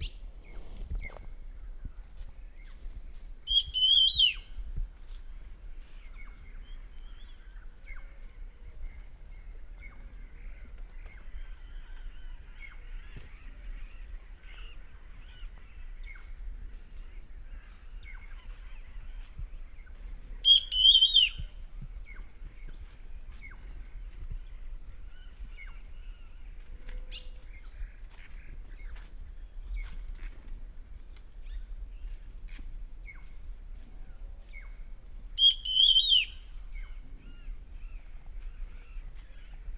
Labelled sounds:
Stripe-backed Antbird (Myrmorchilus strigilatus)